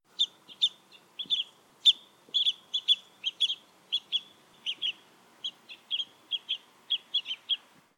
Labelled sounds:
Parrot Crossbill (Loxia pytyopsittacus)
- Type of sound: flight call
- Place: Kåddis, Umeå, Västerbottens län, Sweden
- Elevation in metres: 60
- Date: 2017-08-02 12:00